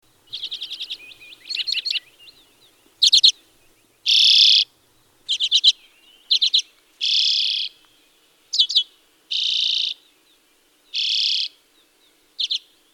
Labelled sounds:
Common Redpoll (Acanthis flammea)
- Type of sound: call, song
- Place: Varangi, Norway
- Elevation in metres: 0
- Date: 2003-05-31 07:30